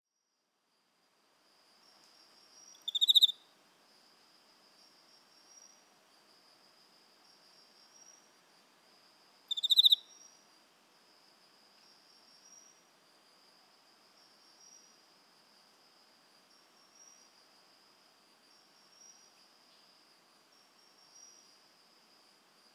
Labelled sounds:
Teleogryllus emma
- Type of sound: calling song
- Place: Tianlin Community, Shanghai, China
- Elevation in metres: 10
- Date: 2023-08-15 01:58